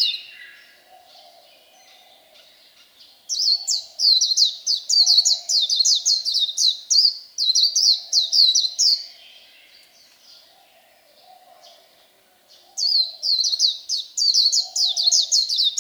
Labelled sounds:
Swinhoe's White-eye (Zosterops simplex)